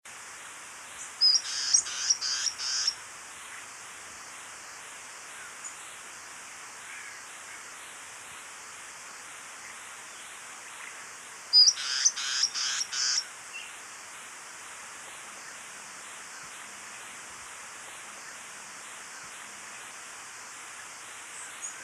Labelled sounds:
Rufous-tailed Antbird (Drymophila genei)
- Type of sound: song
- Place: Serra da Bocaina, São José do Barreiro, São Paulo, Brazil
- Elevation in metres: 1400
- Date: 1998-01-23 6:00
- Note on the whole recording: DCB 213-11